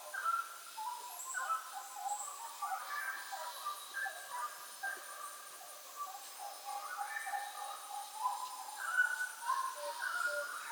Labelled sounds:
Tawny-bellied Screech Owl (Megascops watsonii)
- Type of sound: song